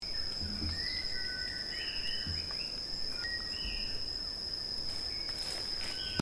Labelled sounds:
Brown Illadopsis (Illadopsis fulvescens)
- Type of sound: song
- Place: Mbam et Djerem National Park, WCS research station for Chimpanzee studies, main camp, Cameroon
- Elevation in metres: 750
- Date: 2019-03-04 08:30
- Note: Another cut of the male on XC498526